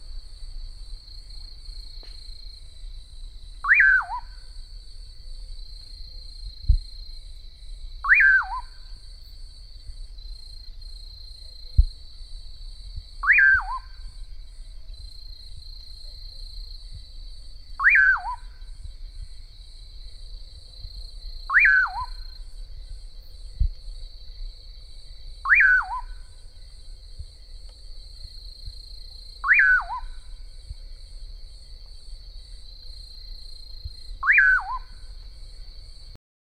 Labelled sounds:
Pauraque (Nyctidromus albicollis)
- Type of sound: song